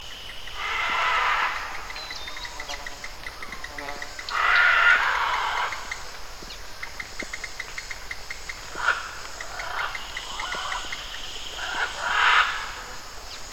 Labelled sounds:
Red-and-green Macaw (Ara chloropterus)
- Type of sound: flight call
- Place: Lower Rio Caura area, Bolivar 50 -, Venezuela
- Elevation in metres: 100
- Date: 1997-03-25 16:30